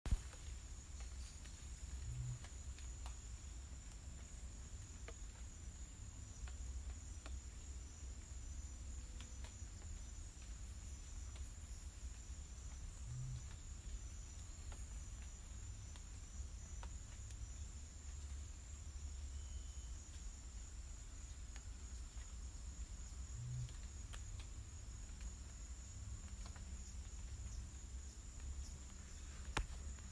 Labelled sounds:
Great Curassow (Crax rubra)
- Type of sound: song
- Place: Corregimiento de Cristóbal (near Santa Rosa, Colón), Colón, Provincia de Colón, Panama
- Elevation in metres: 60
- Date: 2021-03-10 07:30
- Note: Very low song was recorded from the ground. Hard to judge distance, but it was probably about 10-20 meters off the road in the understory. Not much wind and no rain